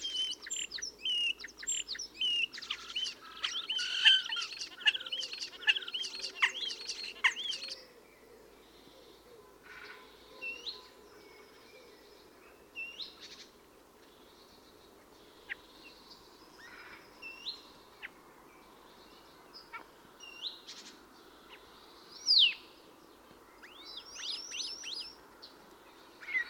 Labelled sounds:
Common Starling (Sturnus vulgaris)
- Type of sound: song